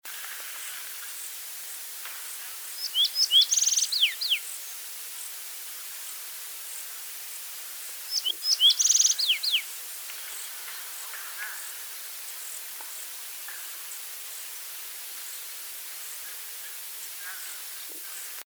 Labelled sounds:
Yellow-eyed Junco (Junco phaeonotus)
- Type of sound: begging call, song
- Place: Rustler Park, Chiricahua Mountains, Cochise County, Arizona, United States
- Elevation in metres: 2600
- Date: 1990-07-07
- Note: Natural song from an adult (different from XC136126) with begging calls from juveniles in background in ponderosa pine-fir forest